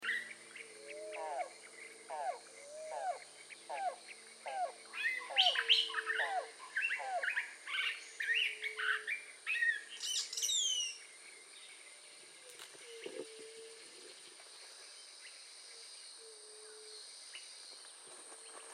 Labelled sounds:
Yellow-billed Cuckoo (Coccyzus americanus)
- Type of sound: song
- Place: Las Cabras, Álamos, Sonora, Mexico
- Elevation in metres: 300
- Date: 2019-07-24 08:20